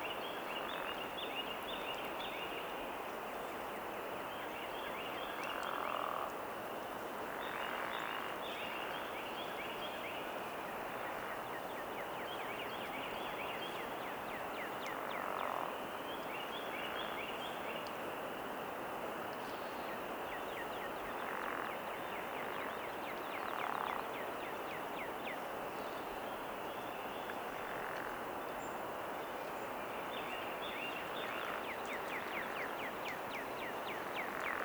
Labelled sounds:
Pickerel Frog (Lithobates palustris)
- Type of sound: advertisement call
- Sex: male
- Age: adult
- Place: GWNF, Bealer's Ferry Pond, Page County, Virginia, United States
- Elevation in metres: 200
- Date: 2024-03-28 12:20